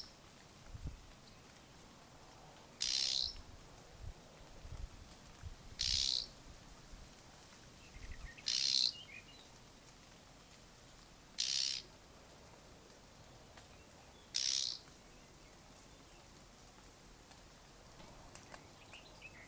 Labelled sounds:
Blyth's Reed Warbler (Acrocephalus dumetorum)
- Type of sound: alarm call